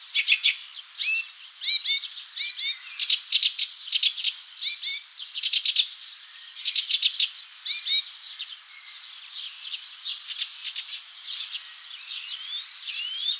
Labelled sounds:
Icterine Warbler (Hippolais icterina)